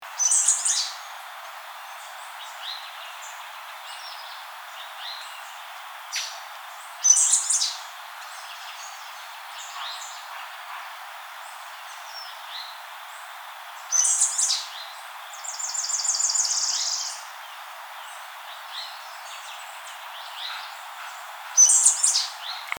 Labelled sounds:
Dull-colored Grassquit (Asemospiza obscura)
- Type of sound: song
- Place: El 18, Valle del Cauca, Colombia
- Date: 2008-07-17 08:10